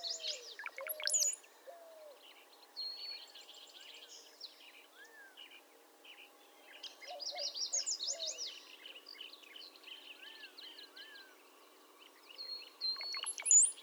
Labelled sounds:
Brown-headed Cowbird (Molothrus ater)